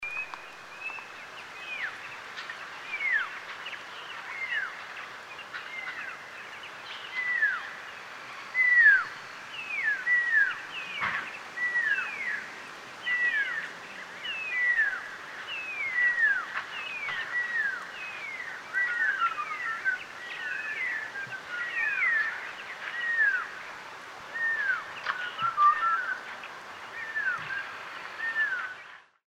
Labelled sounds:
Pearl-spotted Owlet (Glaucidium perlatum)
- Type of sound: song
- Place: Halali camp, Etosha National Park, Namibia
- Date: 2016-11-15 5:00